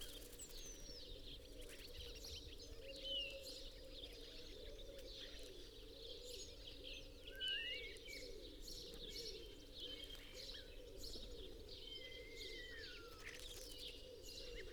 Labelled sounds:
Common Starling (Sturnus vulgaris)
- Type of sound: call